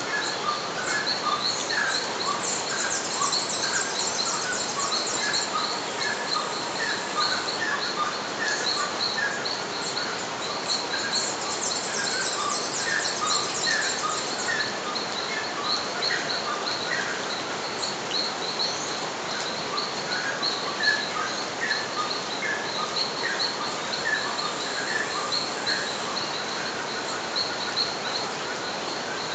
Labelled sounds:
Grey-cowled Wood Rail (Aramides cajaneus)
- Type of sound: song